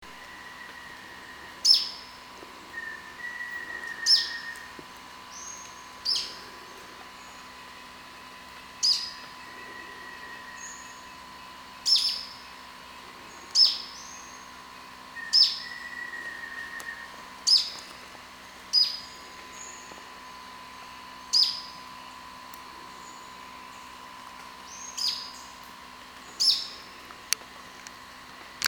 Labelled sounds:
Tawny-throated Leaftosser (Sclerurus mexicanus)
- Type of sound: call
- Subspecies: mexicanus
- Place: Parque Nacional La Muralla, Olancho, Honduras
- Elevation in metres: 900
- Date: 2016-07-30 06:00